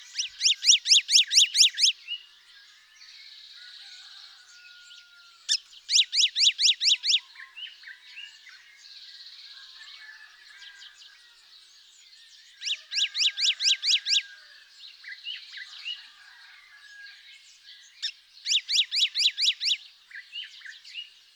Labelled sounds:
Canyon Towhee (Melozone fusca)
- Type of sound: song
- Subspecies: fusca
- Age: adult
- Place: Erongarícuaro, Michoacán, Mexico
- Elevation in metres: 2000
- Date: 2020-07-11 07:30